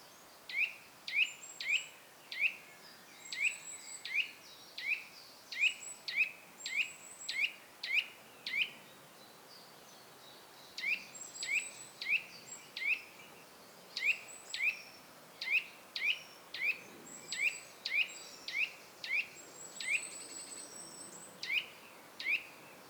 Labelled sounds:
Eurasian Nuthatch (Sitta europaea)
- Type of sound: song